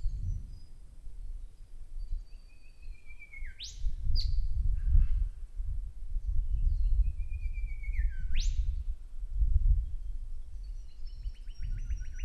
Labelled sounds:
Australian Golden Whistler (Pachycephala pectoralis)
- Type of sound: song